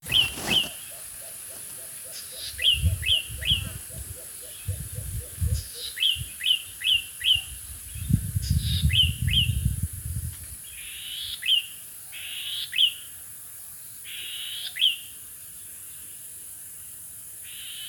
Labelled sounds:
Golden-headed Cisticola (Cisticola exilis)
- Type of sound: song
- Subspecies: alexandrae
- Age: adult
- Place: Leanyer, City of Darwin, Northern Territory, Australia
- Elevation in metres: 10
- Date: 2021-12-20 09:16